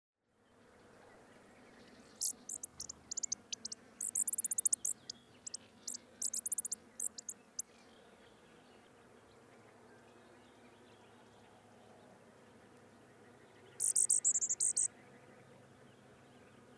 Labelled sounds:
Costa's Hummingbird (Calypte costae)
- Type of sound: call
- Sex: male
- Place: Tamarisk Grove, Anza Borrego SP, San Diego County, California, United States
- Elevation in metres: 440
- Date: 2013-03-15 08:15
- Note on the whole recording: male display, perhaps female calls